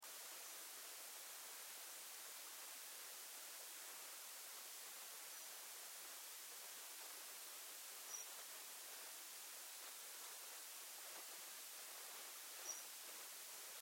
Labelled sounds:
Dunnock (Prunella modularis)
- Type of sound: call
- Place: Netherlands bos achter dorp, Vlieland, Netherlands
- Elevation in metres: 0
- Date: 2010-10-03